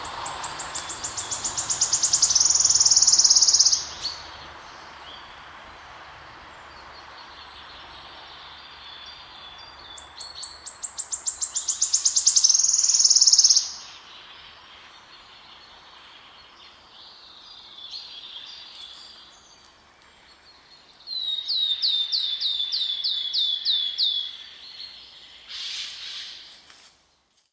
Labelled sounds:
Wood Warbler (Phylloscopus sibilatrix)
- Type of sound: song